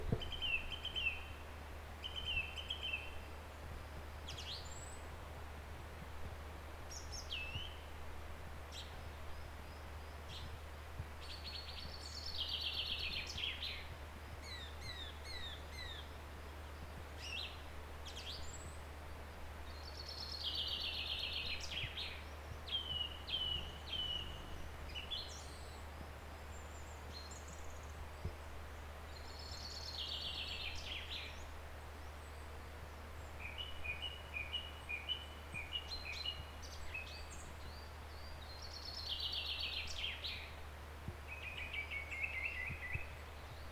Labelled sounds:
Song Thrush (Turdus philomelos)
- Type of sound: subsong
- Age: adult
- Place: Kinloch, Isle of Rum, Scotland, United Kingdom
- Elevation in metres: 20
- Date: 2021-03-20 10:25
- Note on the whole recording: Also Common Chaffinch song and pink pink call, Eurasion Wren Song and the hum of a generator